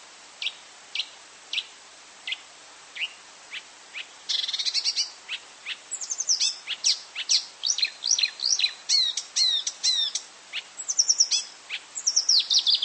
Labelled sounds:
Marsh Warbler (Acrocephalus palustris)
- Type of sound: song